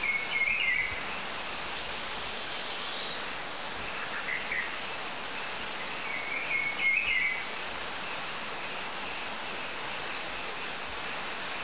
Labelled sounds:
Dapple-throat (Arcanator orostruthus)
- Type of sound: song